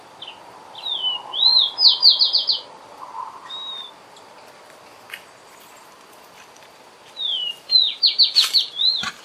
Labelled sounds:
Rufous-collared Sparrow (Zonotrichia capensis)
- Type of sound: song
- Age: adult
- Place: Britânia, Goiás, Brazil
- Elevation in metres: 280
- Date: 2019-10-05 7:55